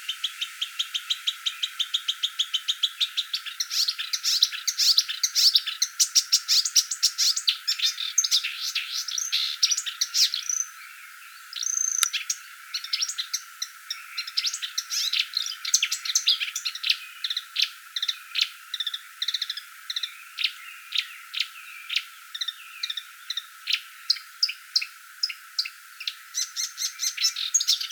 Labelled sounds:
Marsh Warbler (Acrocephalus palustris)